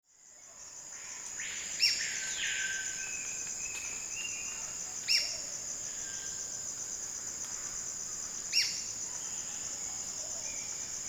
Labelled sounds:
White-crested Spadebill (Platyrinchus platyrhynchos)
- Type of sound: call, song
- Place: Maripasoula, Grand Inini, French Guiana
- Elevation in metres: 90
- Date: 2011-09-29